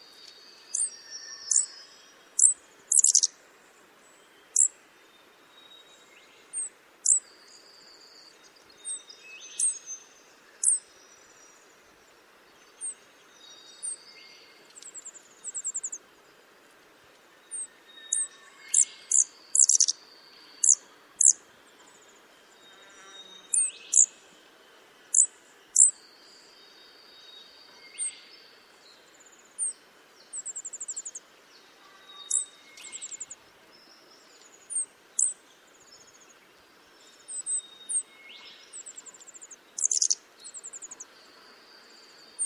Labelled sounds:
Superb Fairywren (Malurus cyaneus)
- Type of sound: Call and alarm call